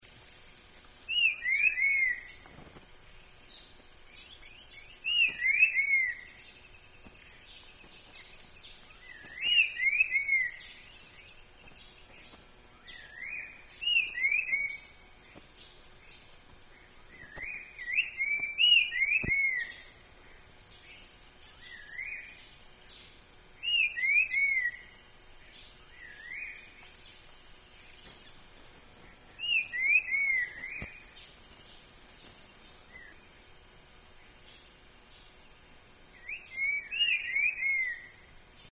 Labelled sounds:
Red-faced Liocichla (Liocichla phoenicea)
- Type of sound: song
- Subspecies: bakeri
- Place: Mount Victoria, Myanmar
- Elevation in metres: 2000
- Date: 2011-01-18 12:30